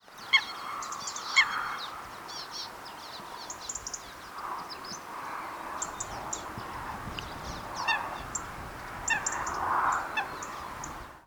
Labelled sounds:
Eurasian Coot (Fulica atra)
- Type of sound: call
- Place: Altura, Castro Marim, Faro, Portugal
- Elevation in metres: 30
- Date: 2019-11-13 17:24